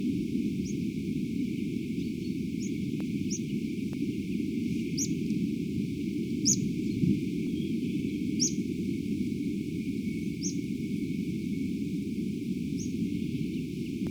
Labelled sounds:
European Rock Pipit (Anthus petrosus)
- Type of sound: flight call
- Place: Kortrijk, West Flanders, Flanders, Belgium
- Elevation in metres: 50
- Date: 2014-10-24 10:15